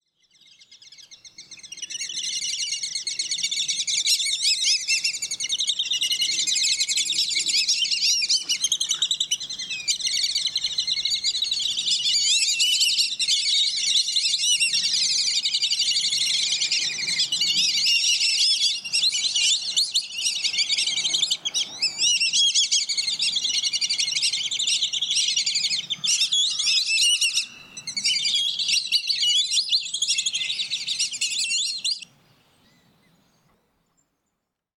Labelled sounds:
Black-bellied Whistling Duck (Dendrocygna autumnalis)
- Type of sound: call
- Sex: female, male
- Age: adult, juvenile
- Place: Skidaway Island, Chatham County, GA USA, United States
- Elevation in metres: 0
- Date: 2023-11-12 10:30
- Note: Lagoon side on grassy lawn. A flock of more than 25 of mixed adults and immature birds. They are becoming prolific breeders in this part of the state of Georgia